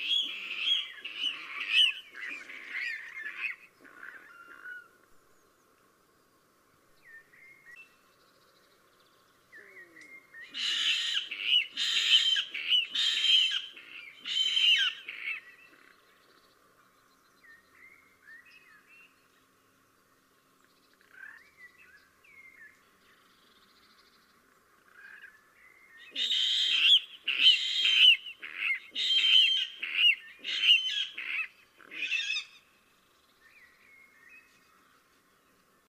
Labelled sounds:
Water Rail (Rallus aquaticus)
- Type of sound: call